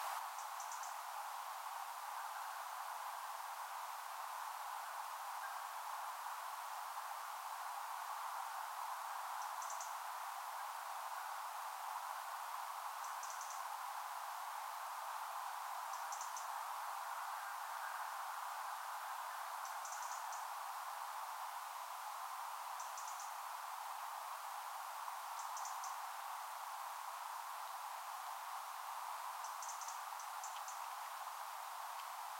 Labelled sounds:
European Robin (Erithacus rubecula)
- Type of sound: call
- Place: Augsburg, Hugenotten Weg -7brusta.nihol, Germany
- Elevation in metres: 500
- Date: 2016-07-17 21:30